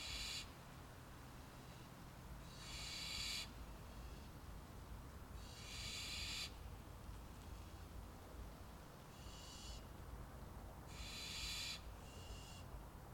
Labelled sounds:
Western Barn Owl (Tyto alba)